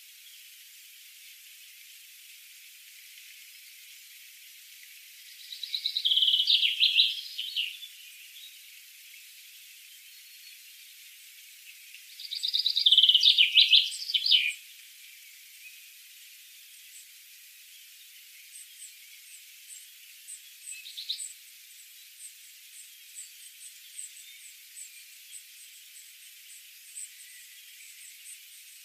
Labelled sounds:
Common Firecrest (Regulus ignicapilla)